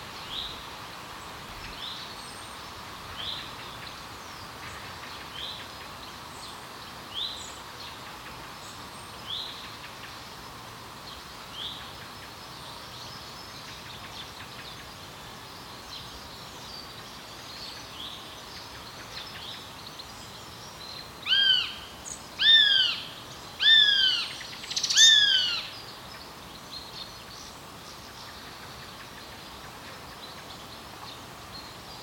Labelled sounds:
Northern Goshawk (Accipiter gentilis)